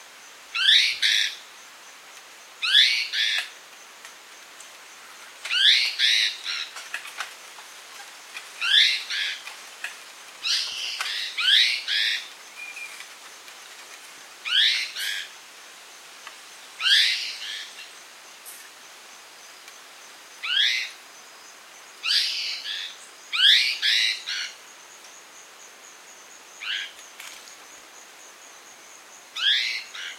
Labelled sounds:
Lesser Kiskadee (Philohydor lictor)
- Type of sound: song